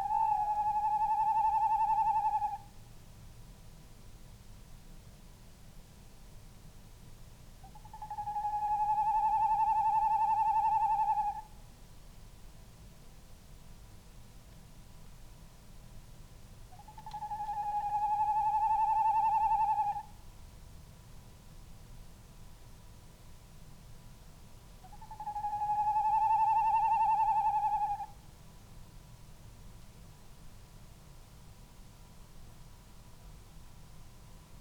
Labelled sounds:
Tawny Owl (Strix aluco)